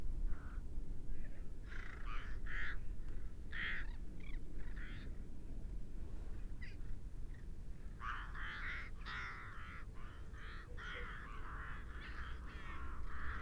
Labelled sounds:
Rook (Corvus frugilegus)
- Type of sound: call, flight call
- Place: Ryedale District (near Helperthorpe), North Yorkshire, England, United Kingdom
- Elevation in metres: 90
- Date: 2016-01-03 09:46
- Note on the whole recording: Rook calls ... not filtered ... parabolic ... wind turbine noise